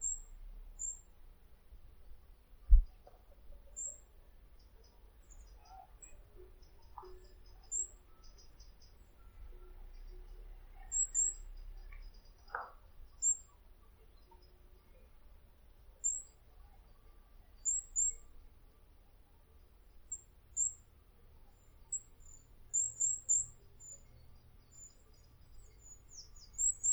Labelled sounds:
Goldcrest (Regulus regulus)
- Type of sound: call